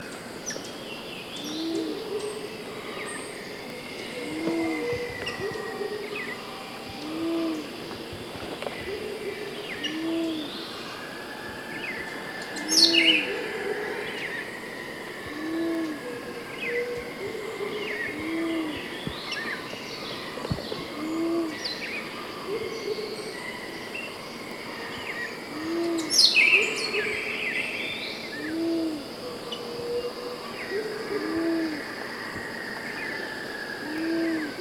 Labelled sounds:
Grey-headed Dove (Leptotila plumbeiceps)
- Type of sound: song
- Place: Raudales road, Chiapas, Mexico
- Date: 2003-04-14 08:15
- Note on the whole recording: ID certainty 100%. (Archiv. tape 167 side A track 7 seq. B)